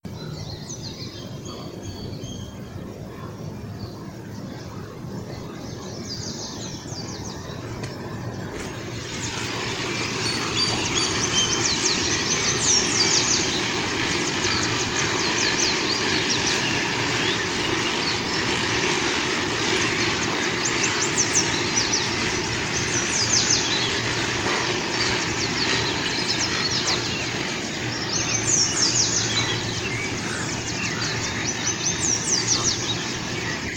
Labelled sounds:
Neotropic Cormorant (Nannopterum brasilianum)
- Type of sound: song
- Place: Costa del Este, near Panama City, Panama
- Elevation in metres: 0
- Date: 2020-05-17 05:38
- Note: FIrst chorus of the day for this roosting group of a least 500 Neotropic Cormorants. As I have observed in other mornings, they were singing rather quietly in the dark, then they significantly increased the volume and the number of birds singing (starting at 0:08 here). It was dark, so I couldn't see if any left their perches at that point. The singing continued, but waned a bit. About 12 minutes later (when they were still singing, but not as loudly)--when it was light enough for me to see--a flock of about 40 cormorants flew by and the perched group called more loudly again. Within about 45 seconds, about 50 of the perched cormorants flew off in the direction the passing flock had just flown (downriver)